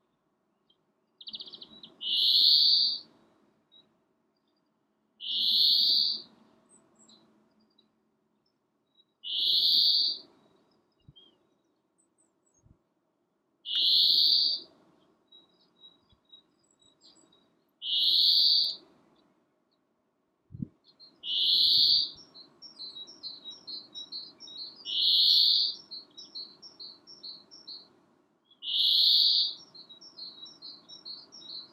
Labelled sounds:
European Greenfinch (Chloris chloris)
- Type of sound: song